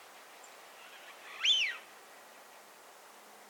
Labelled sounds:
Eurasian Wigeon (Mareca penelope)
- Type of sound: nocturnal flight call
- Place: Arrondissement de la Rochelle (near Saint-Martin-de-Ré), Charente-Maritime, Nouvelle-Aquitaine, France
- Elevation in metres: 10
- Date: 2021-10-13 04:00